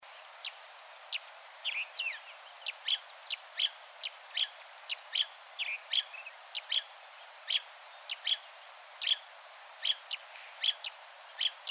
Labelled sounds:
Lesser Honeyguide (Indicator minor)
- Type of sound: song
- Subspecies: teitensis
- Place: outside Ruma NP @ Kamato Gate, Kenya
- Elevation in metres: 1250
- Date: 2017-11-29 09:00